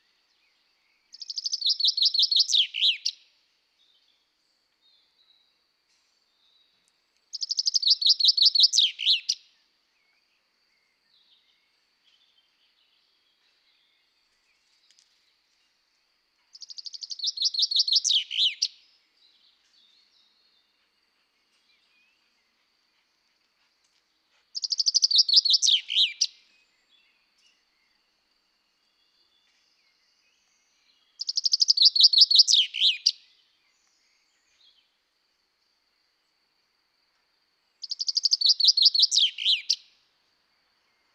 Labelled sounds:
Common Chaffinch (Fringilla coelebs)
- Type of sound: song
- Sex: male
- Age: adult
- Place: Elorrio, Bizkaia., Spain
- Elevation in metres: 240
- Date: 2023-05-02 21:00
- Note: Audacity: Normalized to -3dB. High pass filter